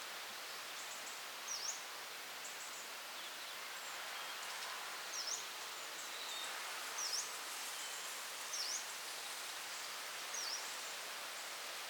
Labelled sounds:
Yellow-browed Warbler (Phylloscopus inornatus)
- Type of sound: call
- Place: Essen, Antwerp, Flanders, Belgium
- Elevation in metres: 20
- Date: 2018-10-13 00:00